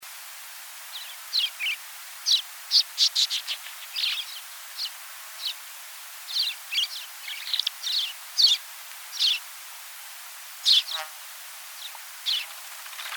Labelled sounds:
Andean Swallow (Orochelidon andecola)
- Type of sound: call
- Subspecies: andecola
- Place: Sierra de Santa Victoria, Salta, Argentina
- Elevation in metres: 4400
- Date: 2006-12-07 10:10
- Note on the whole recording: Calls from a flock of about 8 in flight; agonisitic encounter between two birds at 2.7s